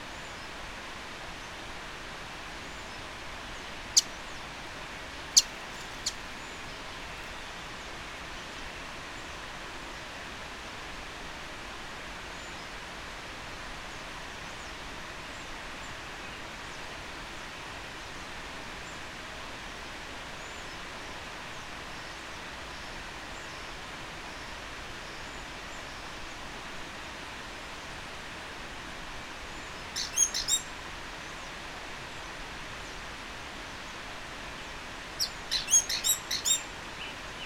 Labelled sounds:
Crested Ant Tanager (Habia cristata)
- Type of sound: call